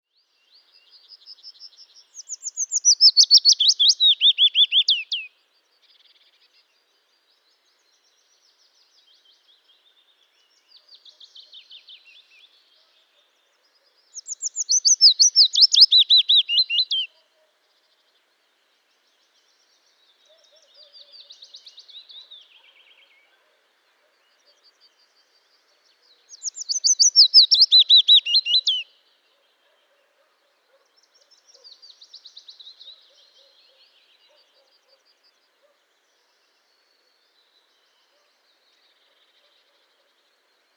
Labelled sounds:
Willow Warbler (Phylloscopus trochilus)
- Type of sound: song
- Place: Amperna, Brevik, Västergötland, Sweden
- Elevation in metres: 90
- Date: 2019-05-12 09:31